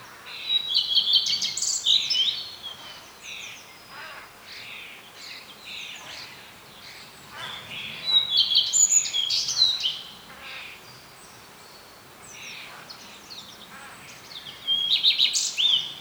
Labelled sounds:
Common Redstart (Phoenicurus phoenicurus)
- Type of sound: song